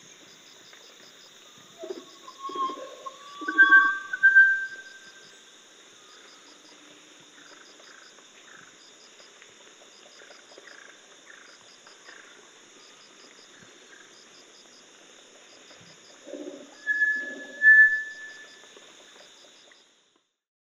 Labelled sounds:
Bornean Black Magpie (Platysmurus aterrimus)
- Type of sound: call